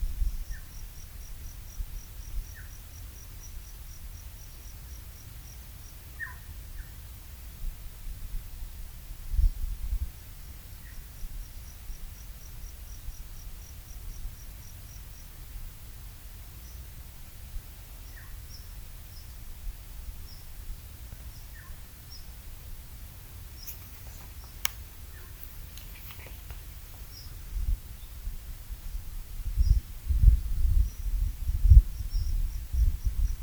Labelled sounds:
Mountain Oriole (Oriolus percivali)
- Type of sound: call